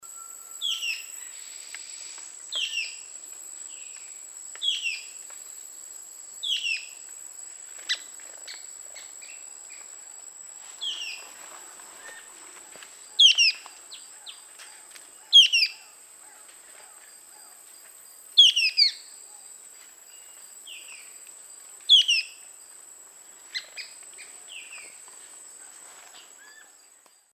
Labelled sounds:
Long-winged Antwren (Myrmotherula longipennis)
- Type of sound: call
- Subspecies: paraensis
- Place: Cristalino Jungle Lodge, MT, Brazil
- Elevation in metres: 250
- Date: 2003-12-01 08:59
- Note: Terra firme forest. Male